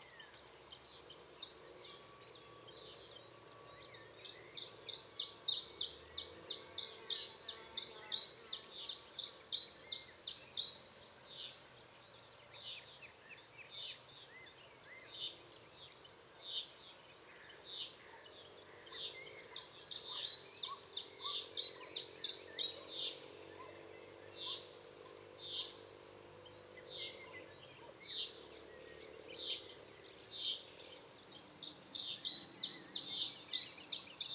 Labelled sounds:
Common Chiffchaff (Phylloscopus collybita)
- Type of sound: song